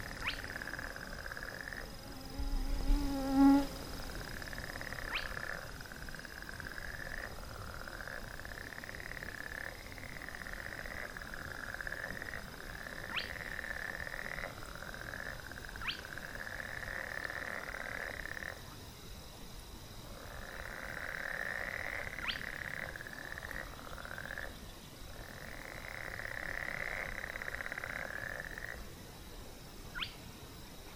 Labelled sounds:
Spotted Crake (Porzana porzana)
- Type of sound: call